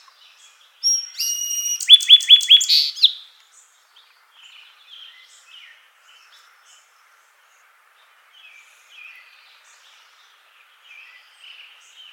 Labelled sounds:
Song Sparrow (Melospiza melodia)
- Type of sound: song
- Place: Seattle, King County, Washington, United States
- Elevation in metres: 20
- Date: 2015-06-06 08:30
- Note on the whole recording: Bird sitting about 2 meters up in a small tree at the edge of a forest slowly singing through his repertoire of songs. A bird, which I would assume was the same bird, sang in this general location for at least a month